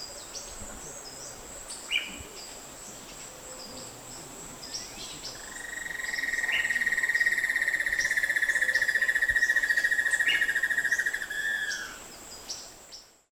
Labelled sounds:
Cinnamon-throated Woodcreeper (Dendrexetastes rufigula)
- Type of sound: song